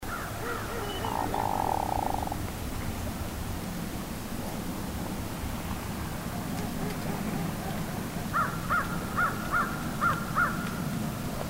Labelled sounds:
Hooded Merganser (Lophodytes cucullatus)
- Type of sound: song
- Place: Big Sandy Unit, Bennett's Creek Overlook 2, Tennessee, United States
- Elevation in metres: 100
- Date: 2011-11-11
- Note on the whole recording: A group of 12 Mergansers and about forty Mallards taking flight at different times